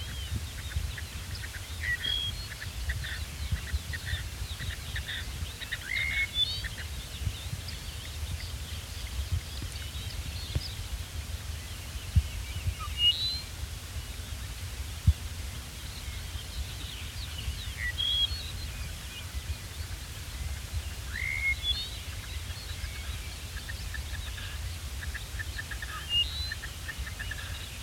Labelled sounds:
Dupont's Lark (Chersophilus duponti)
- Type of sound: song